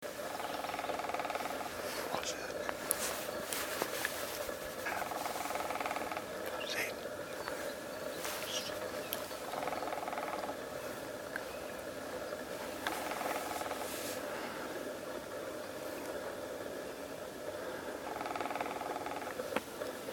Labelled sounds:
Lesser Spotted Woodpecker (Dryobates minor)
- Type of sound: drumming
- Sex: female
- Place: Draved skov, Løgumkloster, Tønder, Denmark
- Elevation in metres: 30
- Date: 2012-03-06